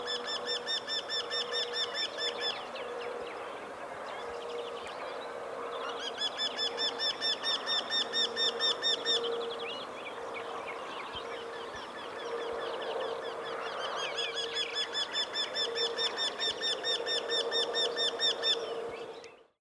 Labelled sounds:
Eurasian Wryneck (Jynx torquilla)
- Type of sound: song
- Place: Son Real (Mallorca), Spain
- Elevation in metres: 10
- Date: 2018-04-13 09:30
- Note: two birds singing, one of the inds. of XC410976